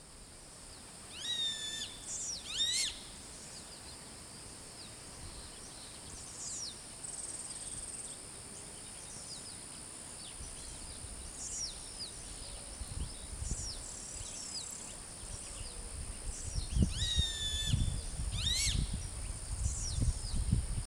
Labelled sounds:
Roadside Hawk (Rupornis magnirostris)
- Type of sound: call
- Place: Montaña El Jilguero, Opatoro, Honduras
- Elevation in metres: 1735
- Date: 2012-07-12